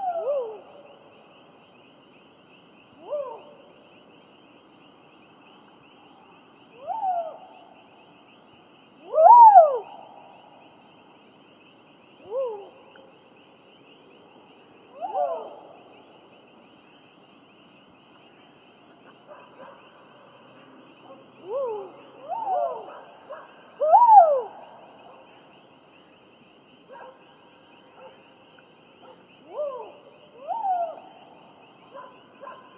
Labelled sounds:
African Wood Owl (Strix woodfordii)